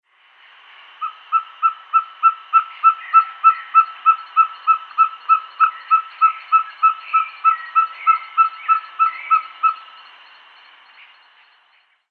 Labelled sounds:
Ferruginous Pygmy Owl (Glaucidium brasilianum)
- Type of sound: song
- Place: Argentina Puerto Peninsula, Misiones, Argentina
- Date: 1989-10-31